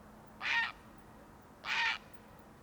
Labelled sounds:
Grey Heron (Ardea cinerea)
- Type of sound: nocturnal flight call
- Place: Gmina Rydzyna (near Dąbcze), leszczyński, Greater Poland Voivodeship, Poland
- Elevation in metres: 90
- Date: 2021-09-02 20:35
- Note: Small artificial water reservoir. Left recorder Zoom H1n. No edit